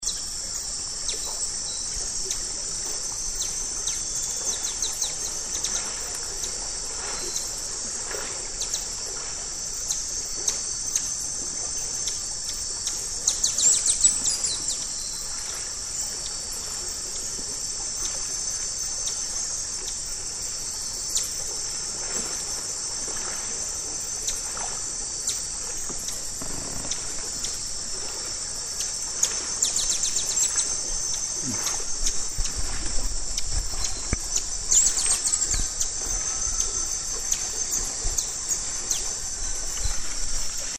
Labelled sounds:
Fiery Topaz (Topaza pyra)
- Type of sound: call
- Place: Orellana, Ecuador
- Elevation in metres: 240
- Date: 2012-12-21 18:00